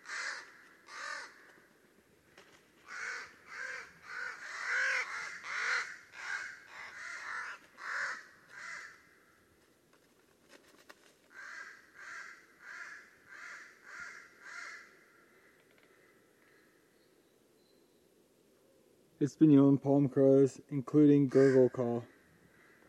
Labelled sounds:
Hispaniolan Palm Crow (Corvus palmarum)
- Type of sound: call